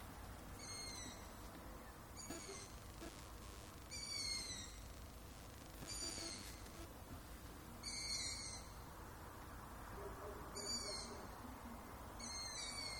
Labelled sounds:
Long-eared Owl (Asio otus)
- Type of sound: begging call
- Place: Region Hannover (near Uetze), Niedersachsen, Germany
- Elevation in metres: 50
- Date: 2021-06-09 22:11
- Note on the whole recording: Tascam DR-05X – recording not modified. Habitat: House gardens - old trees